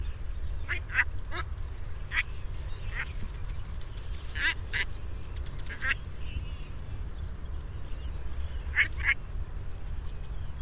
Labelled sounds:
White-faced Ibis (Plegadis chihi)
- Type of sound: call
- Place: Ciénegas del Lerma, México, Mexico
- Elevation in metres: 2600
- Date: 2014-04-19 11:00
- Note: From a group of 30 birds feeding on aquatic vegetation, mixed adult and imm